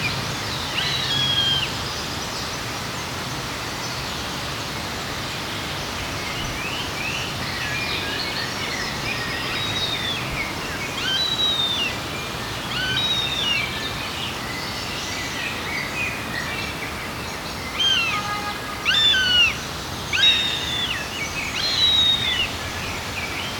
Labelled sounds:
Northern Goshawk (Accipiter gentilis)